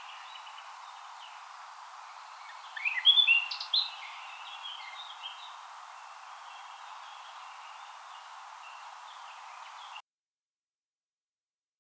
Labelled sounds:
Eurasian Blackcap (Sylvia atricapilla)
- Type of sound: song